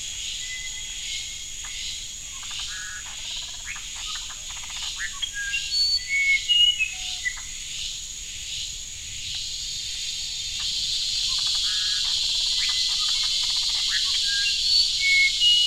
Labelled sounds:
Musician Wren (Cyphorhinus arada)
- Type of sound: song